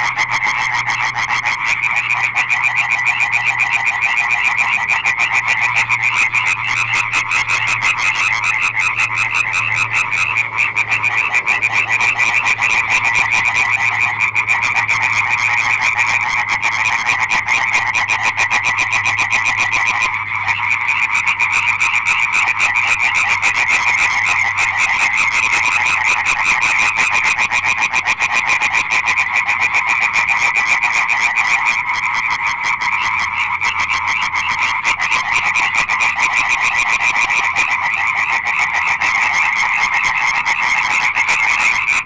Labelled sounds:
Hyla intermedia
- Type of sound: advertisement call